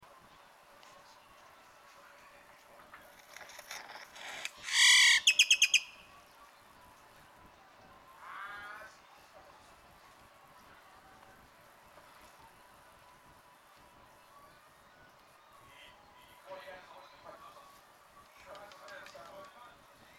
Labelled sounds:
Great-tailed Grackle (Quiscalus mexicanus)
- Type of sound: song
- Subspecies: mexicanus
- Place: Parque Espejo de los Lirios, Mexico
- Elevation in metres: 2300
- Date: 2021-10-08 09:30